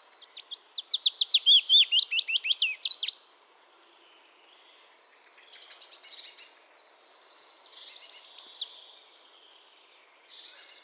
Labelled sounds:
Willow Warbler (Phylloscopus trochilus)
- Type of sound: song